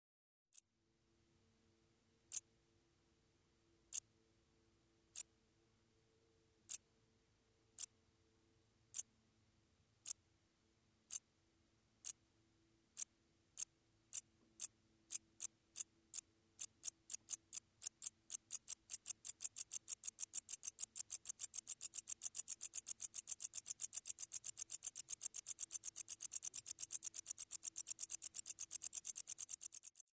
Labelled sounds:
Wartbiter (Decticus verrucivorus)
- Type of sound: song
- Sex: male
- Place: Otterlo, Ede, Gelderland, Netherlands
- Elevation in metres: 30
- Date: 1993-07-17 15:00